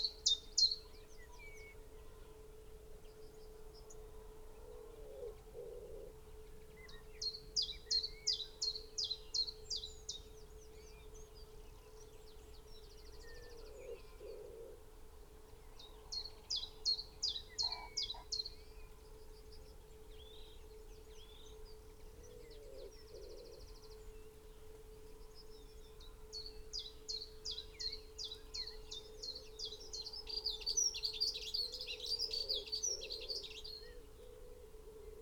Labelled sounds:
Common Chiffchaff (Phylloscopus collybita)
- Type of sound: song